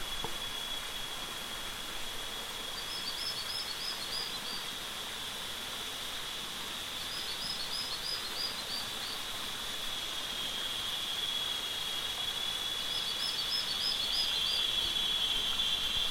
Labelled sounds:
White-bibbed Antbird (Myrmoderus loricatus)
- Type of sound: song
- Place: Rio Bonito de Baixo - Nova Friburgo - RJ, Brazil
- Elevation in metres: 850
- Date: 2015-12-26 10:00